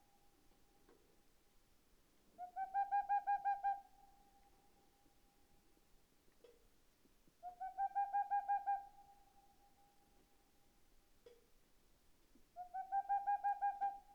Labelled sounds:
Boreal Owl (Aegolius funereus)
- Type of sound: song